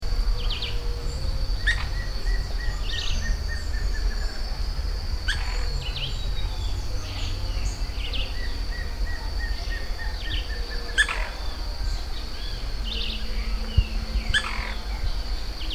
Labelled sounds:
Green-barred Woodpecker (Colaptes melanochloros)
- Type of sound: call
- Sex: male
- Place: Santo Antônio do Pinhal, São Paulo, Brazil
- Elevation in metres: 1000
- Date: 2009-12-26 08:00